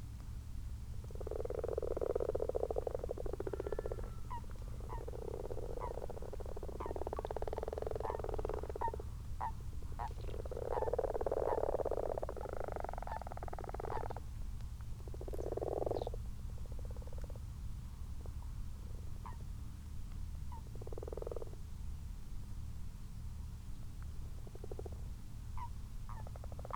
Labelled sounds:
Common Frog (Rana temporaria)
- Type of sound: advertisement call